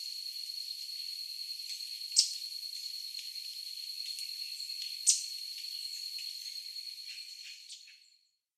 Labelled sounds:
Streak-capped Antwren (Terenura maculata)
- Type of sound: call
- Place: Reserva Ecológica de Guapi Açu (REGUA), RJ, Brazil
- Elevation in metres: 30
- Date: 2015-06-09 08:30